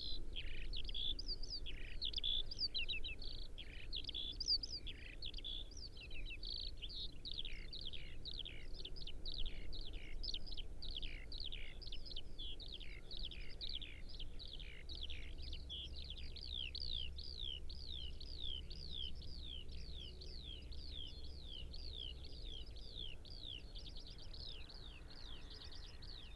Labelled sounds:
Eurasian Skylark (Alauda arvensis)
- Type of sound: song